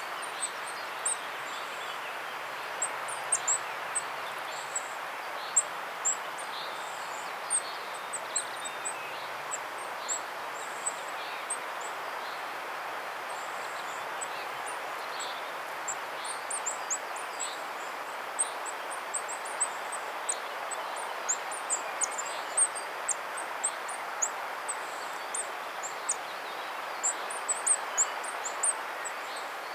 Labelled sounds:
Coal Tit (Periparus ater)
- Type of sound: call